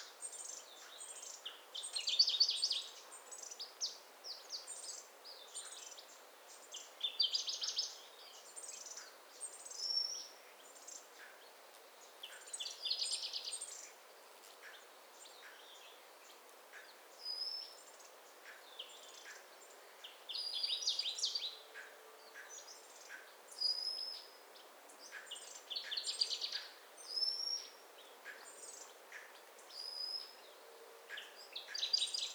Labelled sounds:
Lady Amherst's Pheasant (Chrysolophus amherstiae)